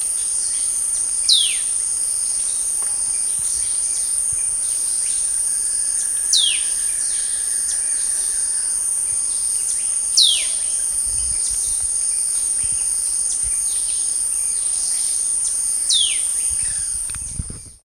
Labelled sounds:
White-winged Shrike-Tanager (Lanio versicolor)
- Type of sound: call